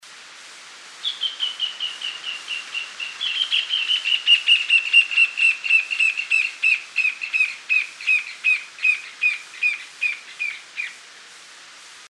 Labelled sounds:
Pale-legged Hornero (Furnarius leucopus)
- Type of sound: duet
- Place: Rio Araguaia, Parque Estadual do Cantão, Pium, Tocantins, Brazil
- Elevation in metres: 165
- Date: 1999-09-27 9:35
- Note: DCB 287-10